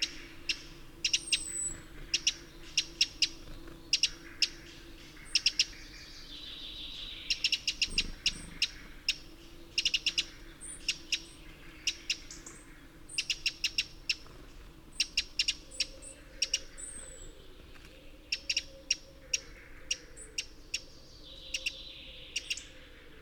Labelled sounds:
Eurasian Wren (Troglodytes troglodytes)
- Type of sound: alarm call